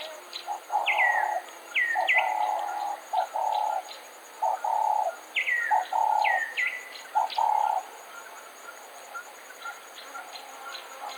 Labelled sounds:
Ring-necked Dove (Streptopelia capicola)
- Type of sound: song